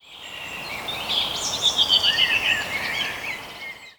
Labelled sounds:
Redwing (Turdus iliacus)
- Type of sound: song
- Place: Tychy, Tychy, śląskie, Poland
- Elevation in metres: 260
- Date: 2019-03-28 18:00
- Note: Mixed forest. High pass filter 1400 Hz, ZOOM H1n